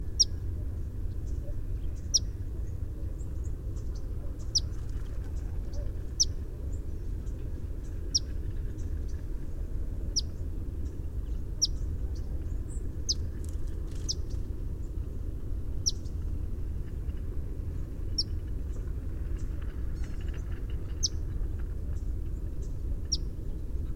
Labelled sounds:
Eastern Phoebe (Sayornis phoebe)
- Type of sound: call
- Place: Mexico City, Federal District, laguna de San Gregorio Atpulco, Mexico
- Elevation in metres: 2200
- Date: 2014-01-22 07:00